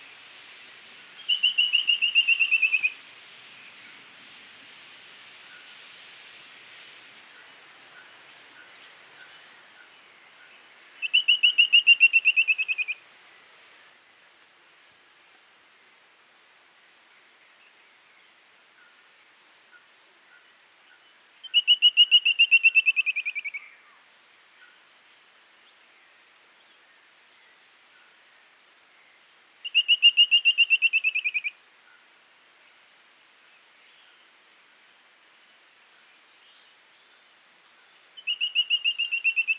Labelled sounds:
Rufous-backed Antvireo (Dysithamnus xanthopterus)
- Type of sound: song